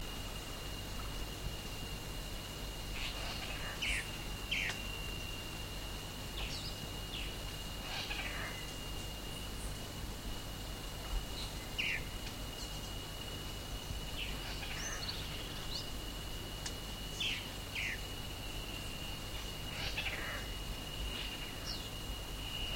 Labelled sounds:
Three-striped Flycatcher (Conopias trivirgatus)
- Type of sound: call
- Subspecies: berlepschi
- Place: Rio Ipiri-Santa Elena confluence (Altamachi), Cochabamba Department, Bolivia
- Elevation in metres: 690
- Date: 2004-09-25 12:48
- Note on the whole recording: Two birds in upper canopy of semi-humid foothill forest. First record for Cochabamba Department. Apparently the first recording from Bolivia (?)